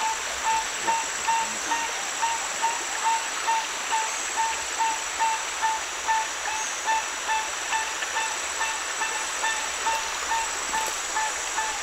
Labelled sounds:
Crested Guan (Penelope purpurascens)
- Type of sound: Call